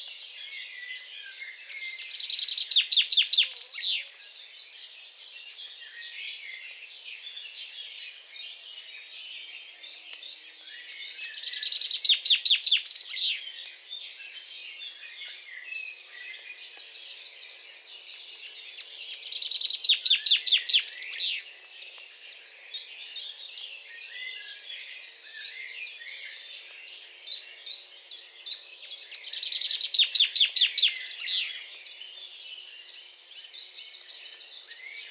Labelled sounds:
Common Chaffinch (Fringilla coelebs)
- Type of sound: song